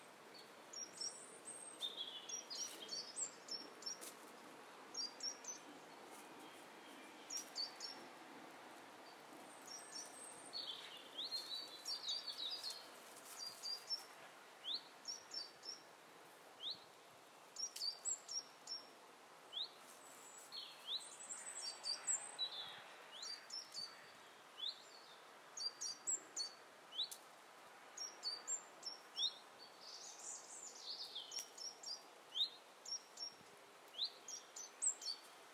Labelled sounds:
Coal Tit (Periparus ater)
- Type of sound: call
- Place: Gemeinde Schlins (near Schlins), Feldkirch, Vorarlberg, Austria
- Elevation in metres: 550
- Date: 2021-03-26 11:00
- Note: first I heard Phylloscopus collybita singing, soon afterwards I heard these calls of a Coal Tit, maybe an imitation of the song of the Chiffchaff, so I started a recording with my Phone, than even the Chiffchaff probably was upset and started to call "huid", both birds seen